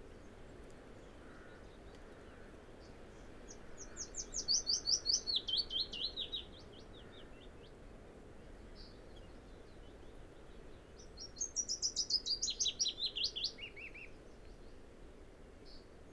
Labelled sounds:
Willow Warbler (Phylloscopus trochilus)
- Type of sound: song